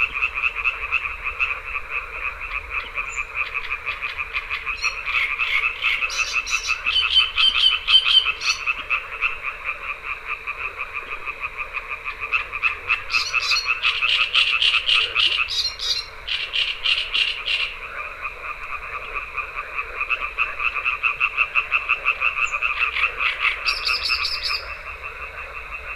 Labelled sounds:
Great Reed Warbler (Acrocephalus arundinaceus)
- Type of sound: song